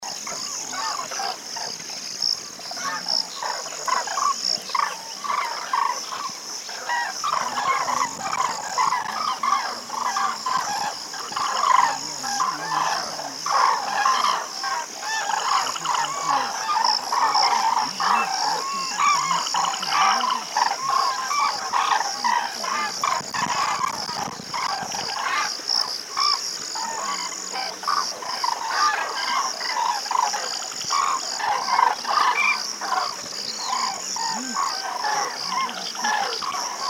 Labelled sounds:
Common Crane (Grus grus)
- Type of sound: call
- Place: West of Chhari Lake, Kutch, Gujarat (2), India
- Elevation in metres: 10
- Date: 2017-12-01 17:30